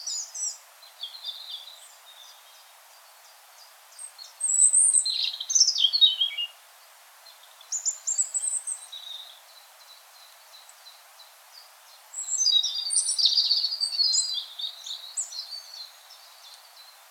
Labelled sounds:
European Robin (Erithacus rubecula)
- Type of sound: song